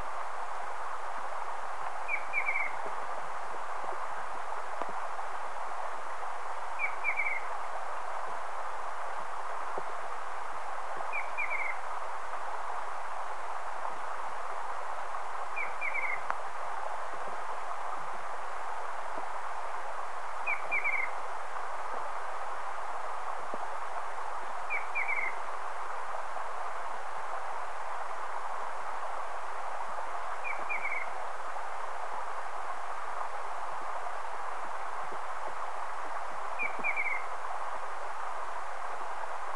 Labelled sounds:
Equatorial Antpitta (Grallaria saturata)
- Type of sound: song